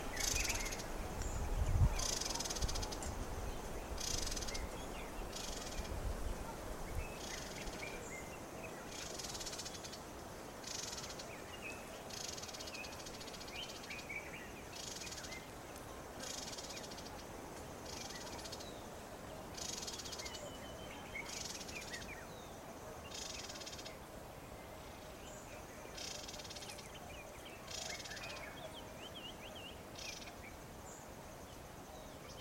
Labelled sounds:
White-browed Scrub Robin (Cercotrichas leucophrys)
- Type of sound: alarm call
- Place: Xanadu Farm, Lusaka, Zambia
- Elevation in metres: 1300
- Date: 2014-11-11 17:30